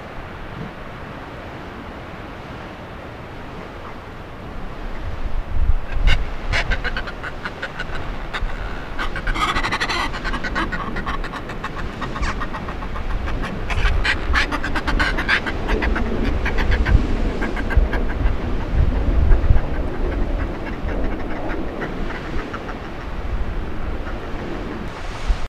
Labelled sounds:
Northern Fulmar (Fulmarus glacialis)
- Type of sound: call